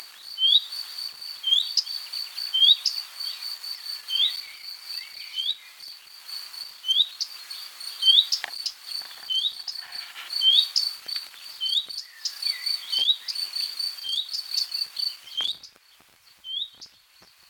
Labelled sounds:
Common Redstart (Phoenicurus phoenicurus)
- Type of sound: alarm call, call
- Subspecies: phoenicurus
- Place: Biel-Benken, Arlesheim, Basel-Landschaft, Switzerland
- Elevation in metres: 340
- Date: 2019-06-02 11:55